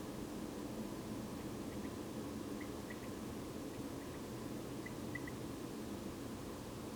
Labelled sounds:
Common Quail (Coturnix coturnix)
- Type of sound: dawn song, song
- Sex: male
- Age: adult
- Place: Great Britain (near Scopwick), Lincolnshire, England, United Kingdom
- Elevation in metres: 20
- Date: 2021-06-21 03:21